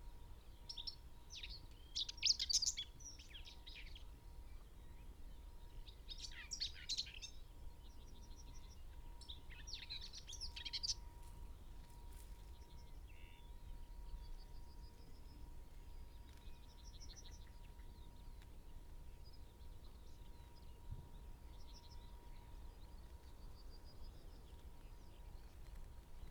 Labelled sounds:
Common Whitethroat (Curruca communis)